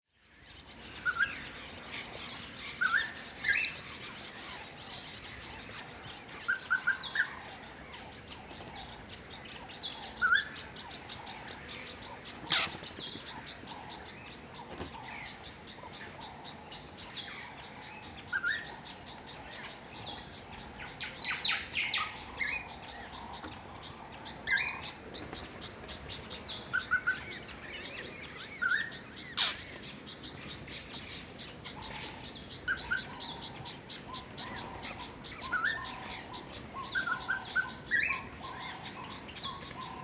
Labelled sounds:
Fork-tailed Drongo (Dicrurus adsimilis)
- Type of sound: call, imitation
- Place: Northern Tuli Game Reserve, Botswana
- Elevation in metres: 550
- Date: 2023-09-09 17:00